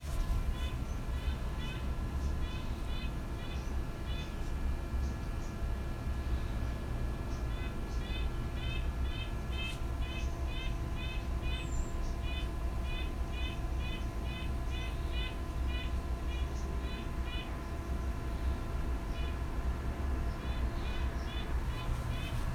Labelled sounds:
Red-breasted Nuthatch (Sitta canadensis)
- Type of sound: call
- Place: Los Angeles, Los Angeles County, California, United States
- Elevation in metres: 190
- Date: 2023-10-23 08:00